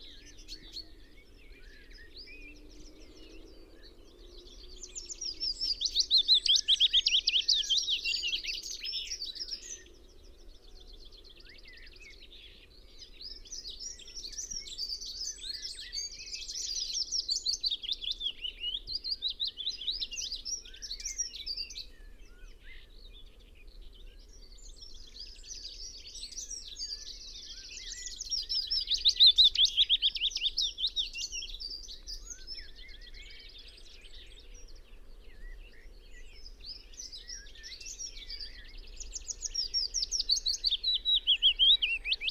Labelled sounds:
Willow Warbler (Phylloscopus trochilus)
- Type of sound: song